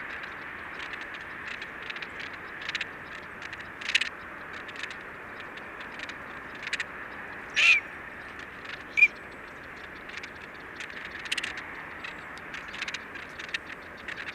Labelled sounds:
Green-winged Teal (Anas carolinensis)
- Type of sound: call